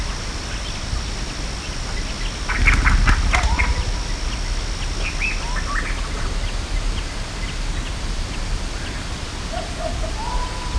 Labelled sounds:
Double-banded Sandgrouse (Pterocles bicinctus)
- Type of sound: call
- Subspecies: multicolor
- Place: Warmbad, Bosveld, Limpopo, South Africa
- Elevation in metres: 1000
- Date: 2018-07-28 18:00